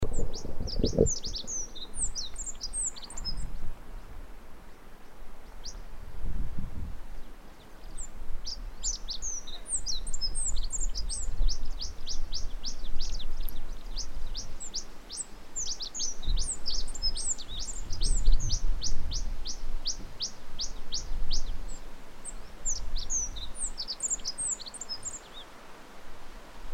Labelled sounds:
Godlewski's Bunting (Emberiza godlewskii)
- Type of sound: song
- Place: Luyashan NNR, Xinzhou, Shanxi, China
- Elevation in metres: 2200
- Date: 2022-06-16 13:00